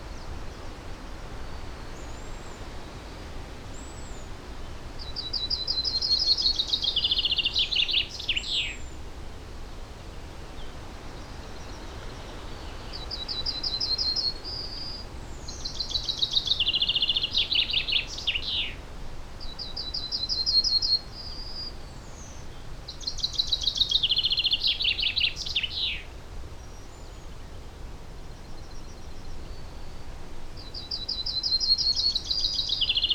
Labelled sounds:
Common Chaffinch (Fringilla coelebs)
- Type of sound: song